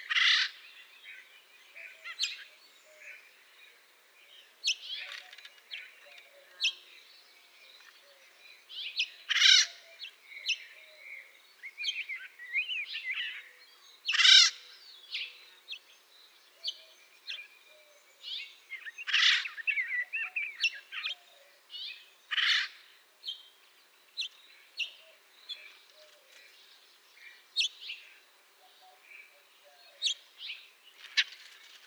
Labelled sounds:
Scott's Oriole (Icterus parisorum)
- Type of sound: subsong
- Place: Portal, Arizona, United States
- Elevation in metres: 1400
- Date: 2014-07-27 06:00